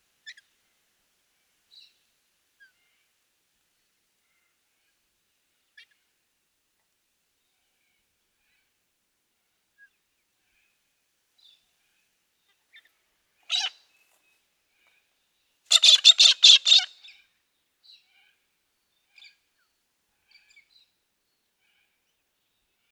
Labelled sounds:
Galah (Eolophus roseicapilla)
- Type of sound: call